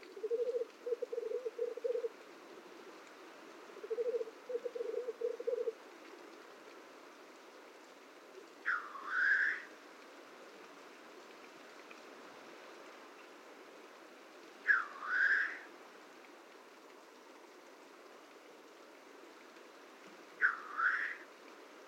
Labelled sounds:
Black Grouse (Lyrurus tetrix)
- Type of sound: song